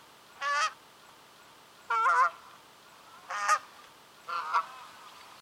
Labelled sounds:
Canada Goose (Branta canadensis)
- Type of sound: call
- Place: Oudewater, Oudewater, Utrecht, Netherlands
- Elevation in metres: 0
- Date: 2019-09-21 08:45